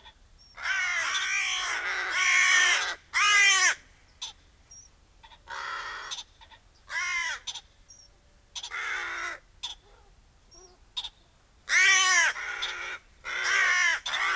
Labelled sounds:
Carrion Crow (Corvus corone)